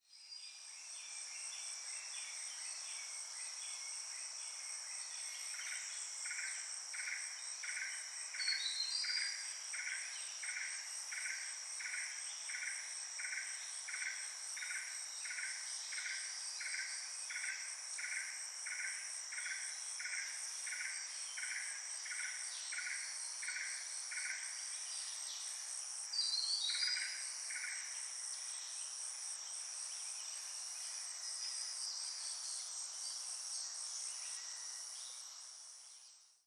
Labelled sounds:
Blue-eared Barbet (Psilopogon duvaucelii)
- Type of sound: call, song
- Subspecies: duvaucelii
- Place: Gunung Nuang Recreational Forest, Hulu Langat District (near Hulu Langat), Selangor, Malaysia
- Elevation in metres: 160
- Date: 2022-07-17 09:00